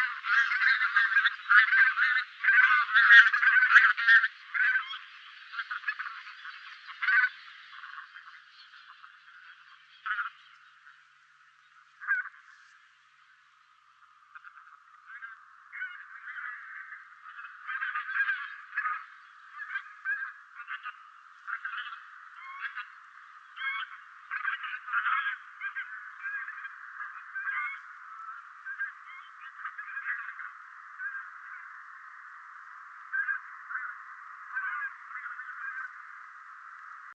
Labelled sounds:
Tundra Bean Goose (Anser serrirostris)
- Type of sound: call